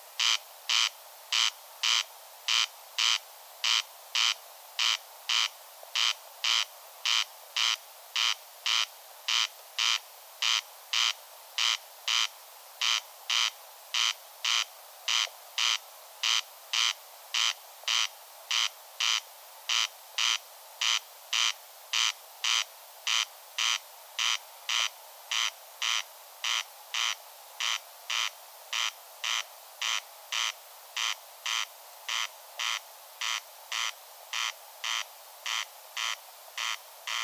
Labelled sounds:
Corn Crake (Crex crex)
- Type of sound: song